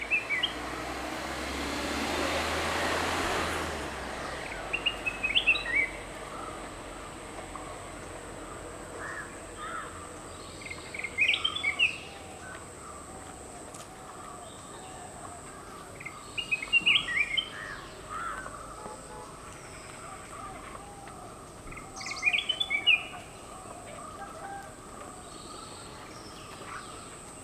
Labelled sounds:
Flame-throated Bulbul (Rubigula gularis)
- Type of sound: call
- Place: Badagabettu, Udupi, Karnataka, India
- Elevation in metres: 30
- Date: 2018-12-31 08:30